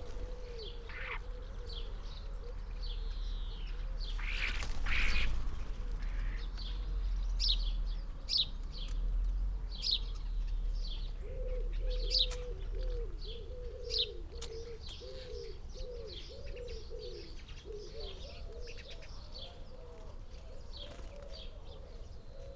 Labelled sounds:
Common Starling (Sturnus vulgaris)